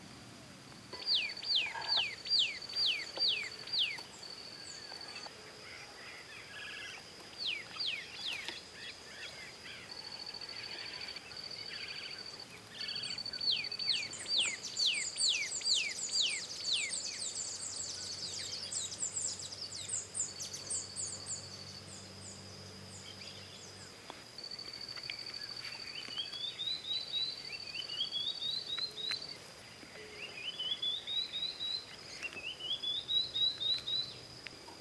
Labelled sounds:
Masked Gnatcatcher (Polioptila dumicola)
- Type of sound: call, song
- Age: adult
- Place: Caturaí-Goiás Rio dos peixes, Brazil
- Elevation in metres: 700
- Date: 2023-05-09 9:21
- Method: in the hand